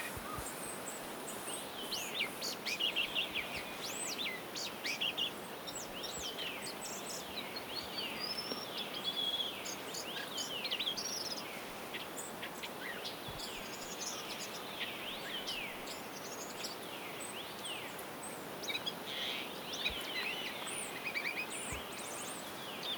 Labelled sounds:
Ferruginous Flycatcher (Muscicapa ferruginea)
- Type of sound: song
- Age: adult
- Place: Taiwan, Kaohsiung City
- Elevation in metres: 2200
- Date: 2020-04-13 17:27